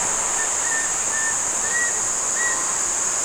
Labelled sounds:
Andaman Serpent Eagle (Spilornis elgini)
- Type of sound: flight call
- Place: Chidiya Tapu, half way along road, South Andaman, India
- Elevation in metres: 110
- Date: 2022-03-13 12:29